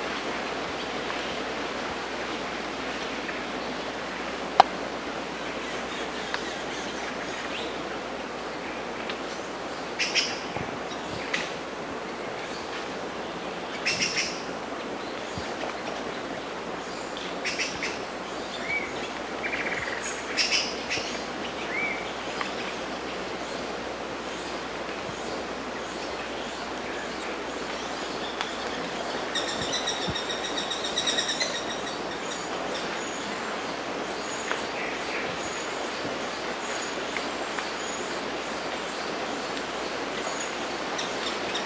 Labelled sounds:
Red-stained Woodpecker (Veniliornis affinis)
- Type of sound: call